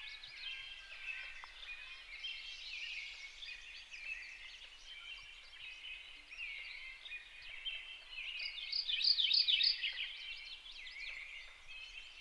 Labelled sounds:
Mourning Warbler (Geothlypis philadelphia)
- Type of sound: song